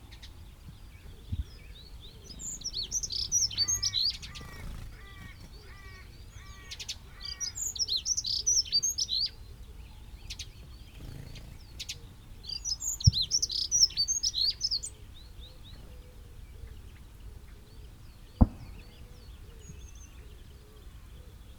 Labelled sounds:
Dunnock (Prunella modularis)
- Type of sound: song
- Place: Ryedale District (near Helperthorpe), North Yorkshire, England, United Kingdom
- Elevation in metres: 80
- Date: 2016-04-03 06:18
- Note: Dunnock song ... not filtered ...open lavaliers clipped to bush ... background noise ... time edited